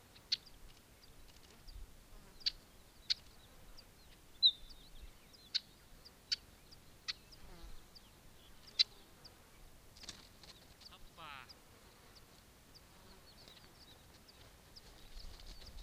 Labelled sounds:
White-throated Bush Chat (Saxicola insignis)
- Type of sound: alarm call